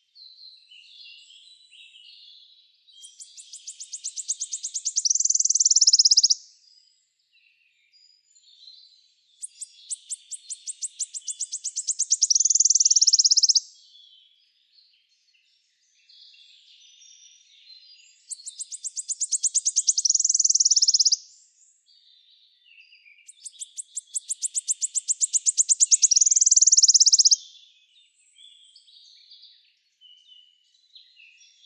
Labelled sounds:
Wood Warbler (Phylloscopus sibilatrix)
- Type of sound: song